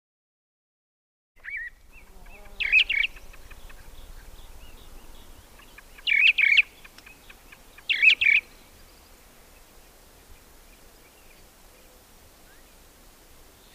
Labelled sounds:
Northern Mockingbird (Mimus polyglottos)
- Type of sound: song
- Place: Hidden Valley, Joshua Tree National Park, California, United States
- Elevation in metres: 1280
- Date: 2010-06-27 06:00